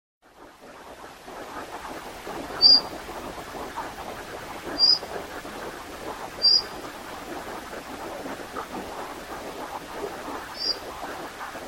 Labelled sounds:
Semicollared Flycatcher (Ficedula semitorquata)
- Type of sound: call, song
- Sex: male
- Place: Tatkovets, Dyulevo, Pazardzhik Province, Bulgaria
- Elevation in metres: 460
- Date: 2017-04-15 17:38